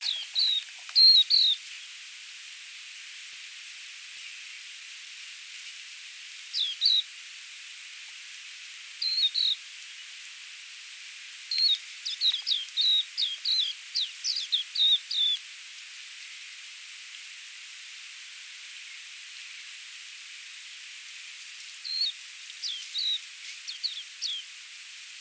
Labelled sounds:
Pale White-eye (Zosterops flavilateralis)
- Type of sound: song
- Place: Malindi, Malindi, Kilifi County, Kenya
- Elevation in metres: 10
- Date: 2022-04-22 10:30